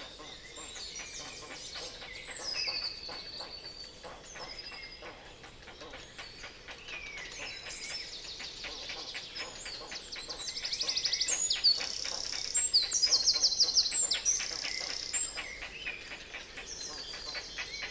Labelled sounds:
Grey Heron (Ardea cinerea)